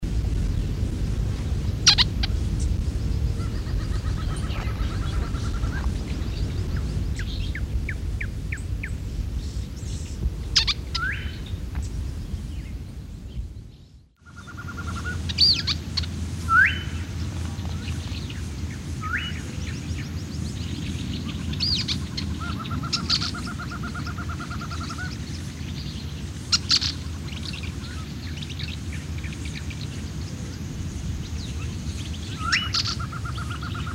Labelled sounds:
Grey-and-white Tyrannulet (Pseudelaenia leucospodia)
- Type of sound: call
- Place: Guayas: 3 km E Pacoa Beach, Ecuador
- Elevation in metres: 10
- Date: 2003-02-16 07:53